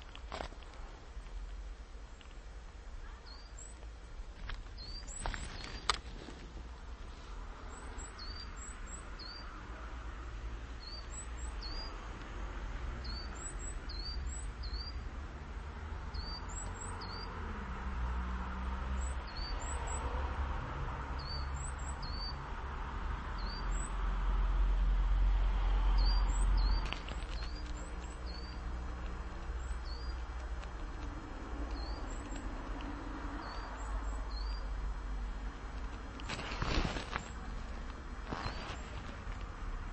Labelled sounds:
Coal Tit (Periparus ater)
- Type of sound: call